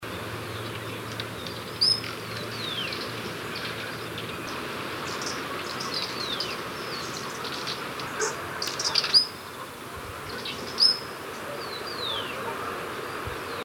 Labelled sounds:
Giant Hummingbird (Patagona gigas)
- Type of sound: flight call
- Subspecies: peruviana
- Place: Pichincha: La Buena Esperanza, Tumbaco, Ecuador
- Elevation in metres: 2300
- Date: 1993-09-06 17:20